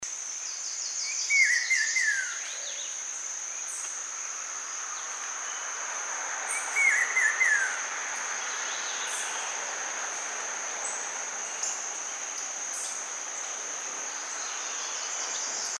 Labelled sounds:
Slate-colored Grosbeak (Saltator grossus)
- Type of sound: call, song
- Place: Tunnel in Cordillera Escalera, San Martin, Peru
- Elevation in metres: 1100
- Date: 2013-07-05 08:30
- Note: Response to playback from an unseen bird in secondary forest beside road on E side of tunnel. One 'tik' note after the two songs is probably given in flight